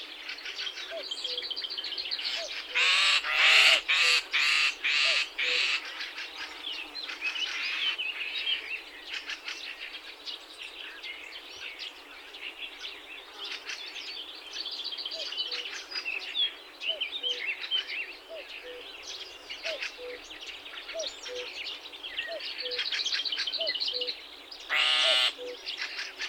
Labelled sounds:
Great Grey Shrike (Lanius excubitor)